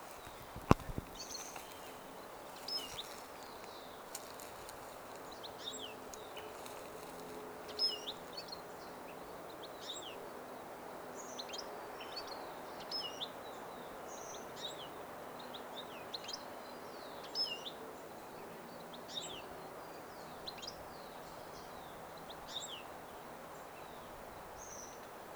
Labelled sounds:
European Goldfinch (Carduelis carduelis)